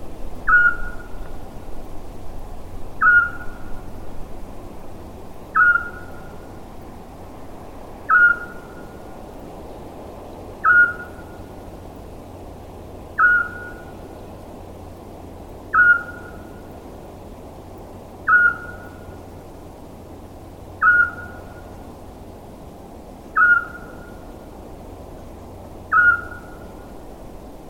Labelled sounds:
Eurasian Scops Owl (Otus scops)
- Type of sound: song